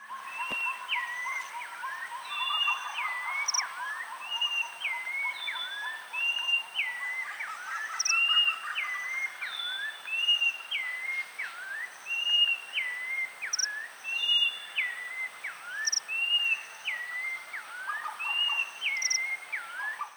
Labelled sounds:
Oriole Warbler (Hypergerus atriceps)
- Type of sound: song
- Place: Le Firdou, Kolda, Casamance, Senegal
- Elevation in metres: 10
- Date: 2019-05-15 08:30